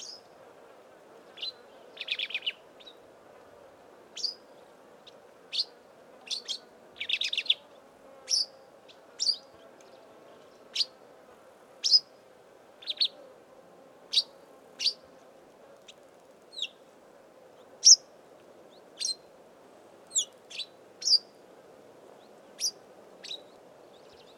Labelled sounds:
Cape Wagtail (Motacilla capensis)
- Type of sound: song